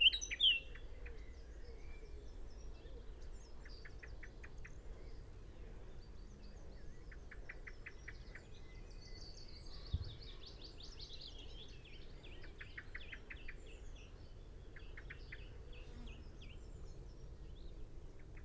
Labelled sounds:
Eurasian Blackcap (Sylvia atricapilla)
- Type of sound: song